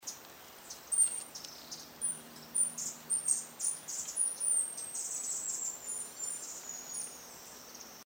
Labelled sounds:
Ecuadorian Piedtail (Phlogophilus hemileucurus)
- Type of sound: call, song
- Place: Brisas, Colombia
- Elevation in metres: 1400
- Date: 2021-11-02 16:00